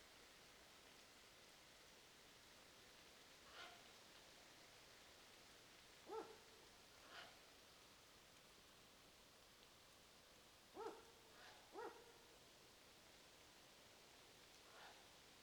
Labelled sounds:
Ural Owl (Strix uralensis)